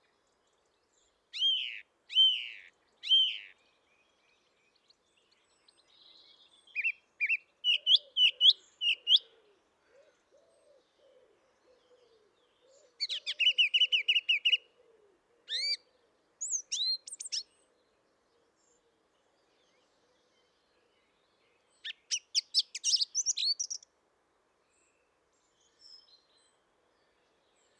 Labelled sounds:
Song Thrush (Turdus philomelos)